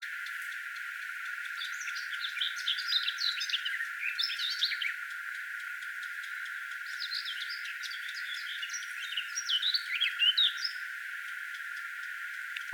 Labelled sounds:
Barred Warbler (Curruca nisoria)
- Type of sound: song
- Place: Cheboksary, gorod Cheboksary, Республика Чувашская - Чувашия, Russian Federation
- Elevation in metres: 190
- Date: 2014-07-03 10:00